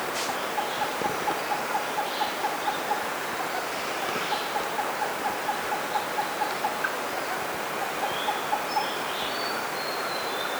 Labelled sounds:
Mountain Barbet (Psilopogon monticola)
- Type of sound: song
- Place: Silau Silau trail, Mount Kinabalu, Sabah, Borneo, Malaysia
- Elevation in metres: 1600
- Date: 1982-11-11 07:30
- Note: Far below in forested valley